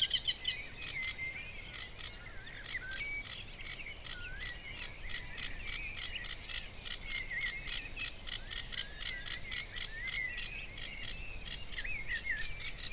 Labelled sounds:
Sedge Warbler (Acrocephalus schoenobaenus)
- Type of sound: song